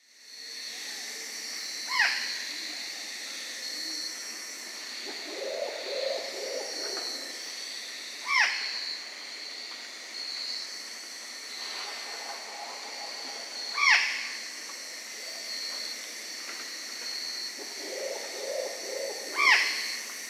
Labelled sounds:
Blue-backed Parrot (Tanygnathus sumatranus)
- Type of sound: call
- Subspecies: sumatranus
- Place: Sulawesi: Tangkoko lowlands, Indonesia
- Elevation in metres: 30
- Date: 2018-05-02 09:30